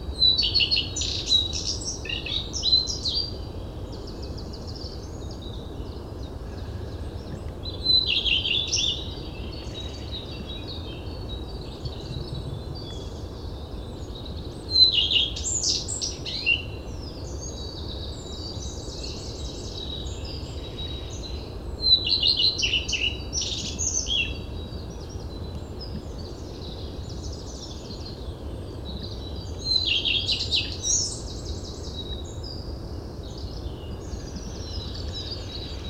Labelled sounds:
Common Redstart (Phoenicurus phoenicurus)
- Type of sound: song